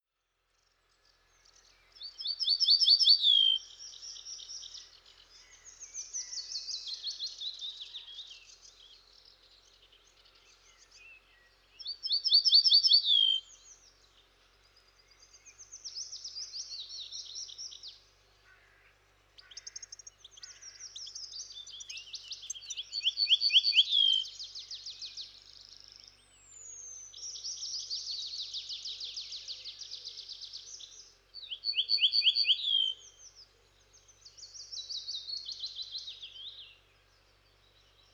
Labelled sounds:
Ortolan Bunting (Emberiza hortulana)
- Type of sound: song
- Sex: male
- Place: Fjärdsätter, Delsbo, Hälsingland, Sweden
- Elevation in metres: 50
- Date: 2021-05-14 07:18
- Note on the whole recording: Recorded: • song, sia sia sia sia drü, at e.g. 0:02 and 0:50.5 • song, sia sia sia drü drü, at 0:40.5 Other distinguishable species: • Willow Warbler, Phylloscopus trochilus, song, at 0:05.4 • Sedge Warbler, Acrocephalus schoenobaenus, song, at e.g. 0:08.4 (very vaguely) • Common Blackbird, Turdus merula, song, at 0:10.5 (vaguely) • Unidentified, call, at 0:19.5 (vaguely) • Tree pipit, Anthus trivialis, song, at 0:24.7 • Hooded Crow, Corvus cornix, call, krrrah, at e.g. 0:46.2 (vaguely) General observations: Grove of birches and aspen close to a lake in a farmland area. The bunting sings from a twig of a birch tree. Cloudy. Temperature: 8°C/46.4°F. Northeasterly wind, light breeze. Classification: Svensson et al, 2009, Collins Bird Guide, Second Edition, HarperCollinsPublishers. Recording equipment: Dodotronic Hi-sound Stereo AOL Parabolic Microphone, Sony PCM-A10 Recorder